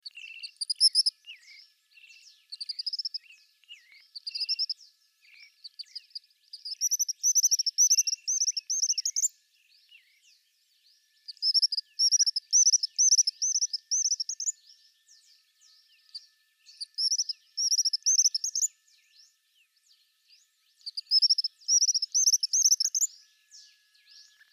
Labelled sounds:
Tropical Kingbird (Tyrannus melancholicus)
- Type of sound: dawn song
- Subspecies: melancholicus
- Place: Reserva Paraba Frente Roja (Armonia), Departamento de Cochabamba, Bolivia
- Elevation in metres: 1500
- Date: 2021-11-22 05:14